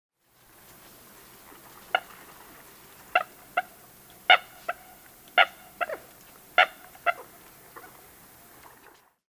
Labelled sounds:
American Coot (Fulica americana)
- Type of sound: call
- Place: Peña Blanca Lake, Arizona, United States
- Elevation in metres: 1200
- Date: 2017-12-26 17:54